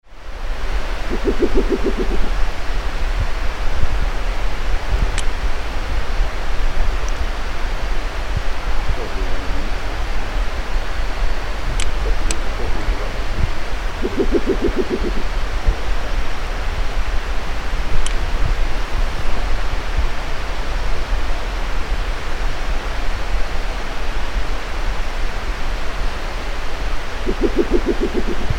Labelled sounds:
Spectacled Owl (Pulsatrix perspicillata)
- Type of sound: song
- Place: above Manaure, Perijá foothill, Cesar, Colombia
- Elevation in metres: 600
- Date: 2010-01-18 5:20
- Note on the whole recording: After playback. Human noises (incl. Domestic rooster) in BG